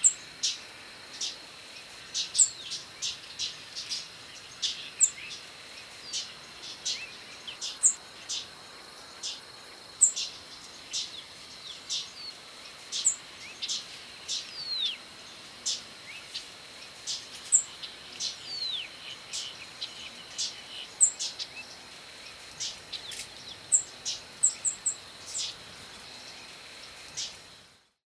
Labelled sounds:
Western Spindalis (Spindalis zena)